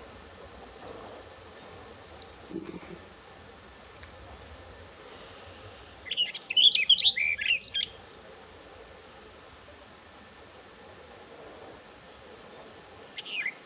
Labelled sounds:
Barred Warbler (Curruca nisoria)
- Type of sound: song